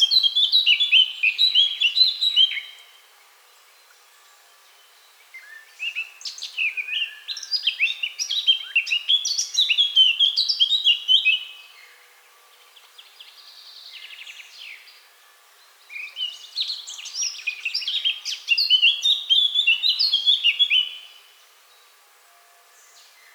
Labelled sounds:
Eurasian Blackcap (Sylvia atricapilla)
- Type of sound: song